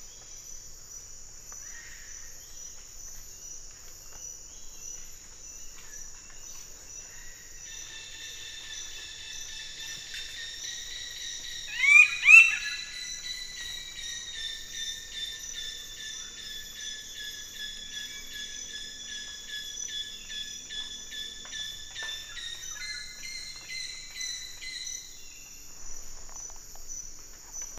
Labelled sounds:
Blue-black Kingfisher (Todiramphus nigrocyaneus)
- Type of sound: call